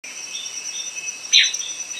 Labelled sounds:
Olivaceous Elaenia (Elaenia mesoleuca)
- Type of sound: song
- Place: Silvânia, Goiás, Floresta Nacional de Silvânia., Brazil
- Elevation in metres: 950
- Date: 2018-09-30 10:20
- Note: Estou com mais uma dúvida em relação a uma vocalização. Me parece ser uma das Guaracavas mas não consegui identificar. Estava em um extrato baixo na Flona de Silvânia, próximo a um córrego. Peço ajuda na identificação. I have one more question regarding a vocalization. It seems to me to be one of the Elaenia but I could not identify. It was in a low extract in the National Florest of Silvânia, near a stream. I ask for help in identification